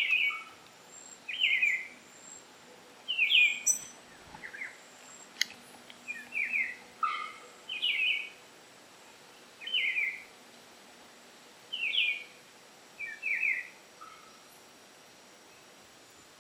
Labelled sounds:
Buff-throated Saltator (Saltator maximus)